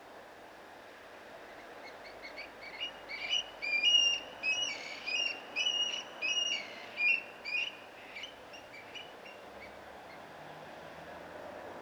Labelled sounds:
Eurasian Stone-curlew (Burhinus oedicnemus)
- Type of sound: flight call, nocturnal flight call
- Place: Aljarafe (near Sanlúcar la Mayor), Sevilla, Andalucía, Spain
- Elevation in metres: 140
- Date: 2024-03-20 21:40
- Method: in the hand